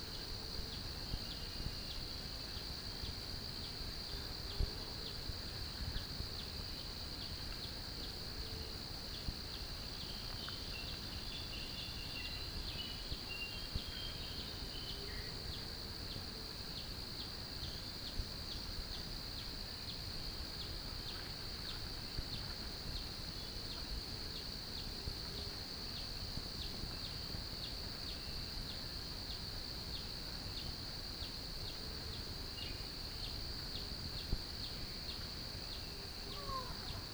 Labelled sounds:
Collared Forest Falcon (Micrastur semitorquatus)
- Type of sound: call